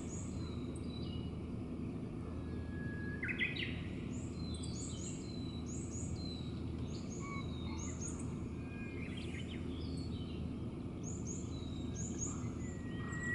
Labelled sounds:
Varied Tit (Sittiparus varius)
- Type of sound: song